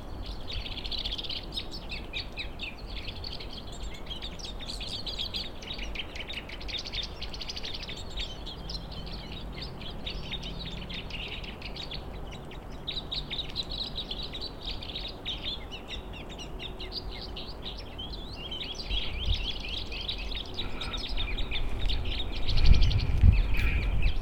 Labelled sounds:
Two-barred Crossbill (Loxia leucoptera)
- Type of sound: song